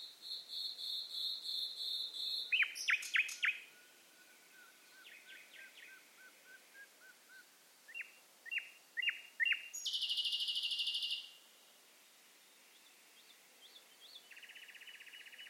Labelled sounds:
Common Nightingale (Luscinia megarhynchos)
- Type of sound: song